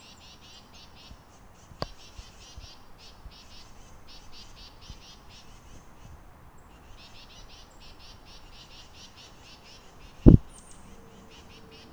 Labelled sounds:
Tufted Titmouse (Baeolophus bicolor)
- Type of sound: call